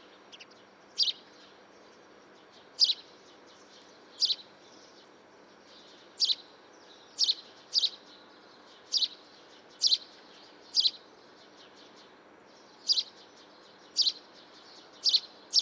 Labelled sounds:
House Sparrow (Passer domesticus)
- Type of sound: song